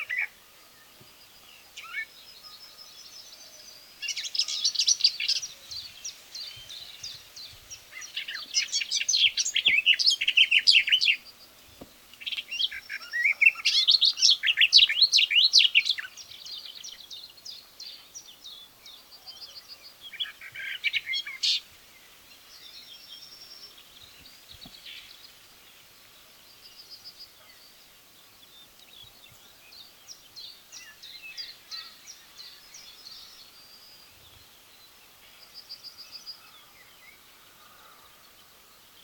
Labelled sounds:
Garden Warbler (Sylvia borin)
- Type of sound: song